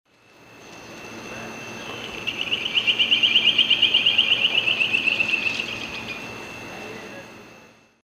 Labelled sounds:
Point-tailed Palmcreeper (Berlepschia rikeri)
- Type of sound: song
- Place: Napo: Tena, Ecuador
- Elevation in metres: 500